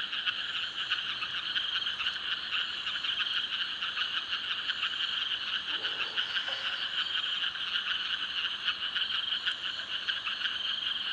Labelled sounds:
Broad-palmed Frog (Litoria latopalmata)
- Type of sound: advertisement call